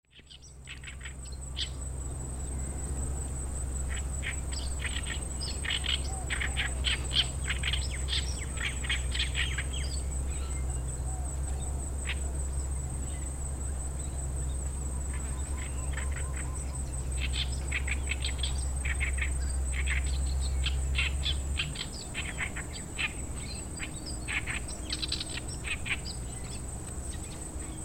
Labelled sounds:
Oriental Reed Warbler (Acrocephalus orientalis)
- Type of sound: song
- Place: Doi Lo paddies, Tambon Song Khwae, Amphoe Doi Lo, Chiang Mai, Thailand
- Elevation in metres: 280
- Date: 2015-10-28 07:30